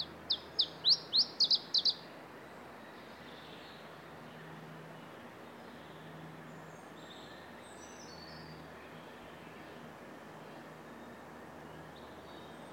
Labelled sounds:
Iberian Chiffchaff (Phylloscopus ibericus)
- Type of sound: song